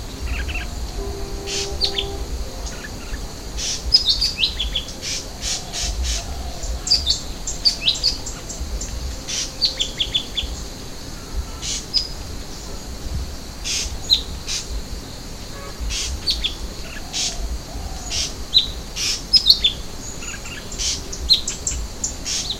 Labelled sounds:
Golden-fronted Leafbird (Chloropsis aurifrons)